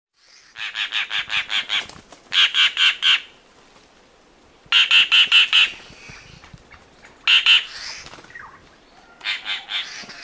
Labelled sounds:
Inca Jay (Cyanocorax yncas)
- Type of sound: call, calls
- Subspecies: yncas
- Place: Napo: 'Cabañas San Isidro', 1-2 km SW Cosanga, Ecuador
- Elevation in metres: 2050